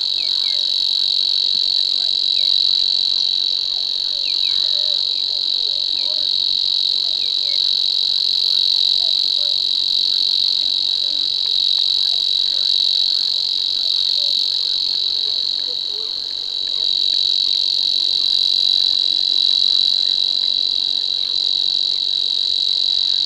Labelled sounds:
Savi's Warbler (Locustella luscinioides)
- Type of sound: song